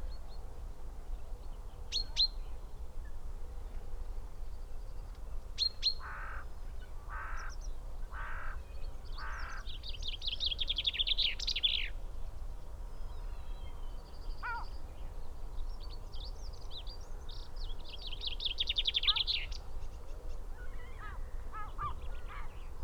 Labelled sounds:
Common Chaffinch (Fringilla coelebs)